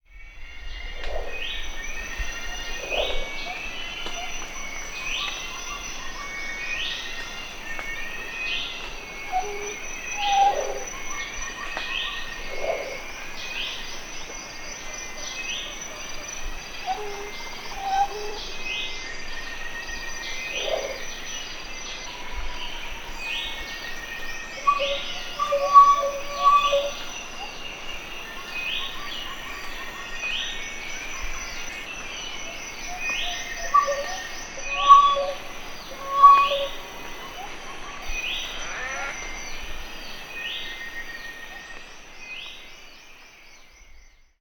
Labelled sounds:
Bornean Black Magpie (Platysmurus aterrimus)
- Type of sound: call
- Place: SAFE project, Sabah, Borneo, Malaysia
- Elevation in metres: 400